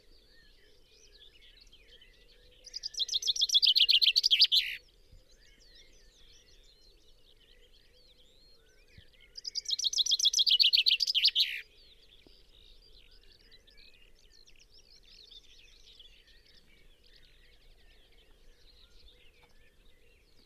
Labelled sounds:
Common Chaffinch (Fringilla coelebs)
- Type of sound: song
- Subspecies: coelebs
- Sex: male
- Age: adult
- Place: Ryedale District, (near Helperthorpe), North Yorkshire, England, United Kingdom
- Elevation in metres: 80
- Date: 2020-05-03 06:07